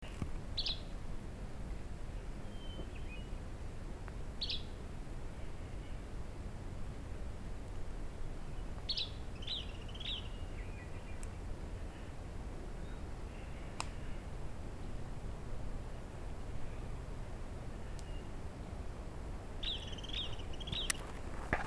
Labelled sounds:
Buff-breasted Flycatcher (Empidonax fulvifrons)
- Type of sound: song
- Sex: male
- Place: Deadman's Canyon, Big Burro Mountains, Grant Co., NM, United States
- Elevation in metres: 1900
- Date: 2016-05-07 17:30